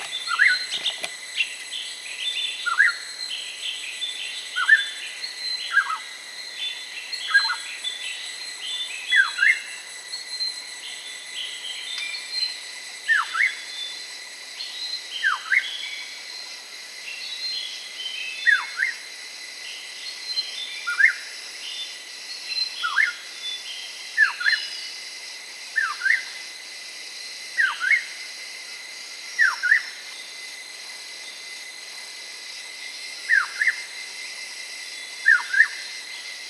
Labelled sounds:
Grey-sided Scimitar Babbler (Erythrogenys swinhoei)
- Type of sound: song
- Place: 圣堂山风景区(SenTongSan Senic Area), Laibin, Guangxi, China
- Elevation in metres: 1700
- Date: 2022-07-28 06:06
- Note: Zoom F1 +sgh6 recorded. Tipical song of the bird from bushes